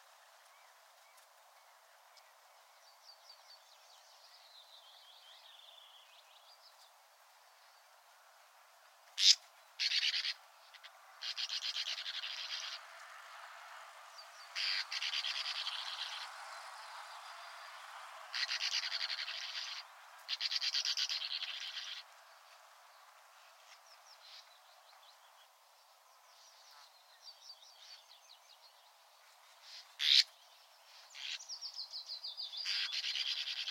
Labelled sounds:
Sand Martin (Riparia riparia)